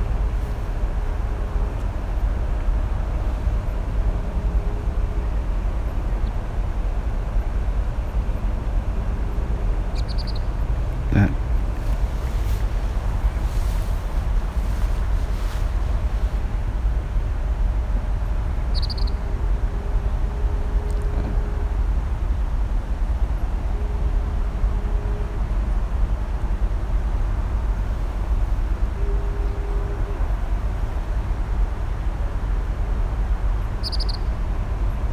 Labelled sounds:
Tropical Kingbird (Tyrannus melancholicus)
- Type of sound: call